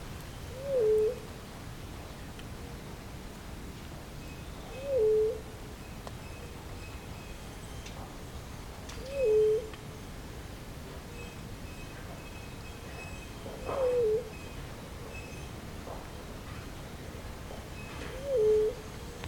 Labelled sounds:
Lined Quail-Dove (Zentrygon linearis)
- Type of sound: song
- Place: San Lorenzo road, Santa Marta mountains, Magdalena, Colombia
- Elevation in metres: 2200
- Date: 2016-04-04 07:00